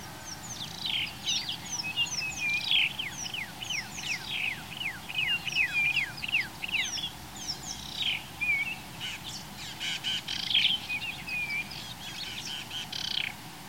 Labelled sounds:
Rattling Cisticola (Cisticola chiniana)
- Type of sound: song
- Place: Kisongo, Arusha, Tanzania
- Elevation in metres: 1400
- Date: 2011-11-24 08:00